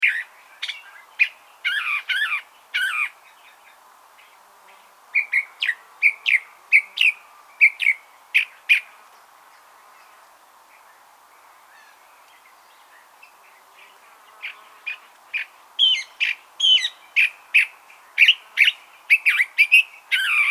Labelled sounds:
California Thrasher (Toxostoma redivivum)
- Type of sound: song
- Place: United States Fremont Older Open Space Preserve, Santa Clara, California, United States
- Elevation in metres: 240
- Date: 2012-09-15 10:58